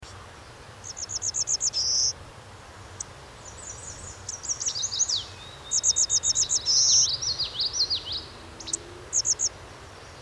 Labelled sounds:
Golden-winged Warbler (Vermivora chrysoptera)
- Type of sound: call, song
- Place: Coberly Sods, Randolph Co., West Virginia, United States
- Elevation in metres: 850
- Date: 2010-05-03 10:30
- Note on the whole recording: alternate song and contact calls from a hybrid Golden-winged x Blue-winged Warbler of the 'Brewster's' type